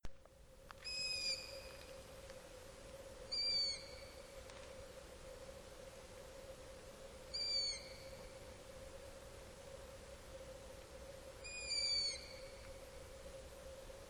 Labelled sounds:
Long-eared Owl (Asio otus)
- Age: juvenile
- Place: Gmina Milicz (near Sułów), Milicz County, Lower Silesian Voivodeship, Poland
- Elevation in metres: 100
- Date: 2014-06-08 23:20
- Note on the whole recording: At least two young birds